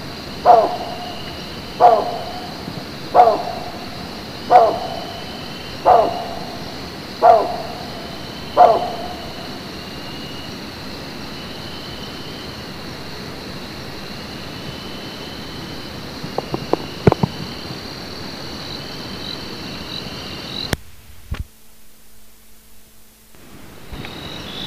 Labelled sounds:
Wallace's Scops Owl (Otus silvicola)